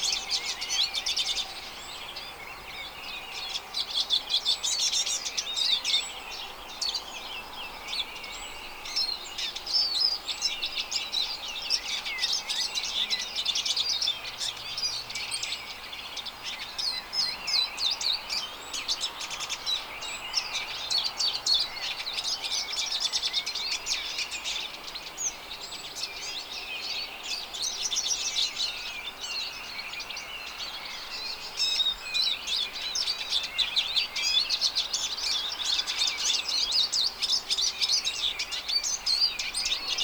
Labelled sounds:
Eurasian Siskin (Spinus spinus)
- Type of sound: song